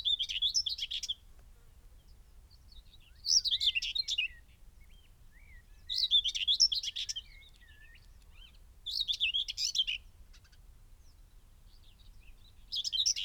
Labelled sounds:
Common Whitethroat (Curruca communis)
- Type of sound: song